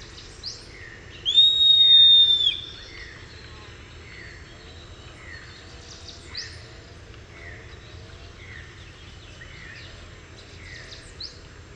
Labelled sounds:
Short-tailed Hawk (Buteo brachyurus)
- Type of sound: song